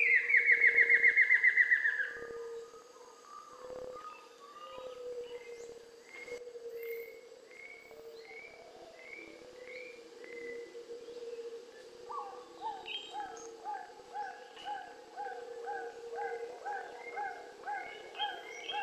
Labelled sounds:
Black-tailed Trogon (Trogon melanurus)
- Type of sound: song